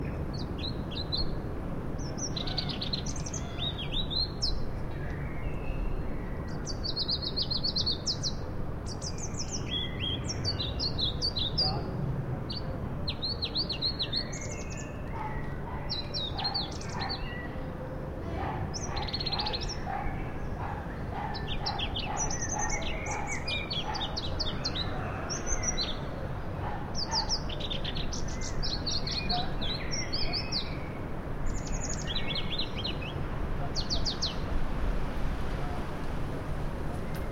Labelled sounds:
Pallas's Leaf Warbler (Phylloscopus proregulus)
- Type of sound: song
- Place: Haarlem, Haarlem, Noord-Holland, Netherlands
- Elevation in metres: 10
- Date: 2019-04-09 08:32
- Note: Song. Same track as XC465957 but without the initial part with Herring Gull call and alarm of Blackbird. In a small city park in Haarlem